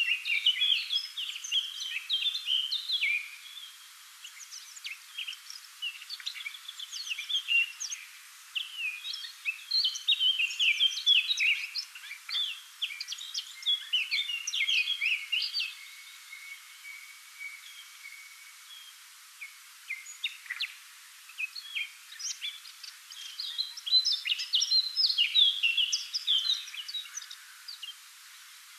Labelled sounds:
Eurasian Blackcap (Sylvia atricapilla)
- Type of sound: song